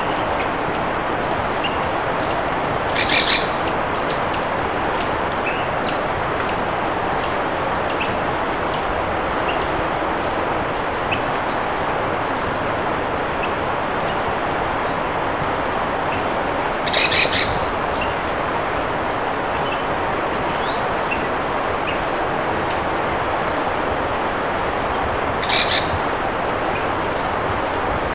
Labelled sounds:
Philippine Pygmy Woodpecker (Yungipicus maculatus)
- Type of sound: call